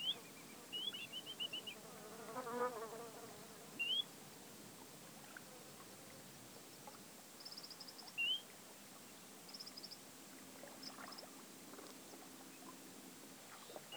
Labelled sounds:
Grey-tailed Tattler (Tringa brevipes)
- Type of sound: call, flight call
- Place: Jiuduansha Wetland National Nature Reserve, Shanghai, China
- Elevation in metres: 0
- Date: 2023-09-08 07:13